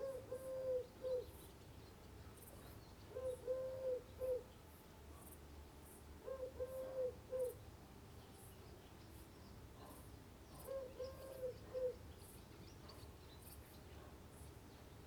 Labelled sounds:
Eurasian Collared Dove (Streptopelia decaocto)
- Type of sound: song